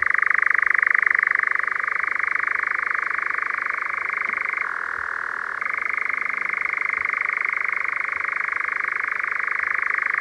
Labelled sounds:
European Nightjar (Caprimulgus europaeus)
- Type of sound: song